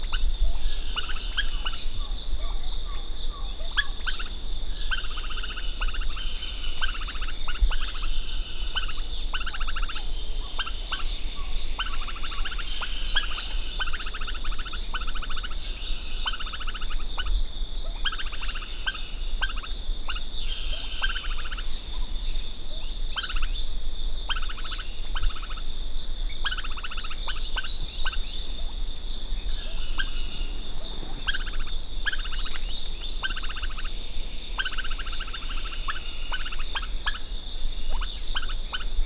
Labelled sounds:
Spot-winged Wood Quail (Odontophorus capueira)
- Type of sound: call